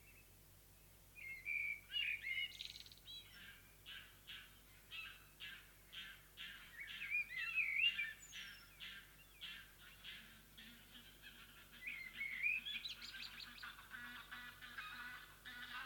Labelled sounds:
Common Blackbird (Turdus merula)
- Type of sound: dawn song